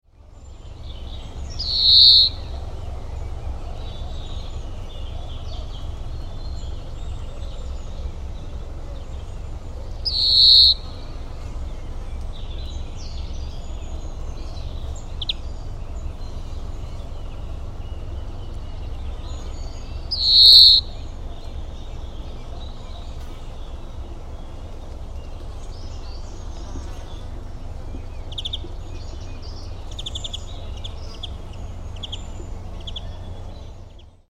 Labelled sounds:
European Greenfinch (Chloris chloris)
- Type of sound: song
- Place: Lagoa e arredores de Bodeira, San Vicente, O Grove, Galicia, Spain
- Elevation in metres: 0
- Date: 2022-06-13 20:30
- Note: Wheeze